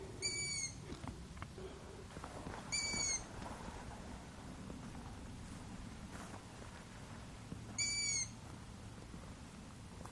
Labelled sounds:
Long-eared Owl (Asio otus)
- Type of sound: begging call
- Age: nestling
- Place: Region Hannover (near Uetze), Niedersachsen, Germany
- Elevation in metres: 60
- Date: 2021-06-27 21:35
- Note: Tascam DR-05X – recording not modified. Recorded in farmland with an a small forest